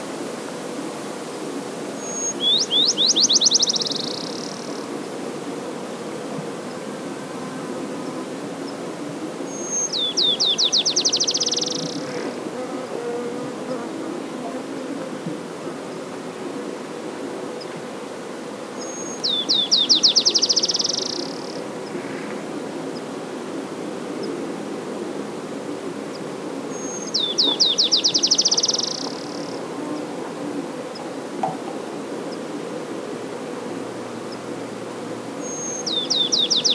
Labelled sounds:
Black-chinned Sparrow (Spizella atrogularis)
- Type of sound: song
- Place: Bob's Gap Road, north of the gap, Los Angeles County, California, United States
- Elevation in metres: 1200
- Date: 2020-04-26 08:53
- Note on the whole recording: Recorded in Joshua tree-juniper woodland. Equipment: Sony PCM-M10, Sennheiser ME62, and a Telinga 22 inch parabola hand-held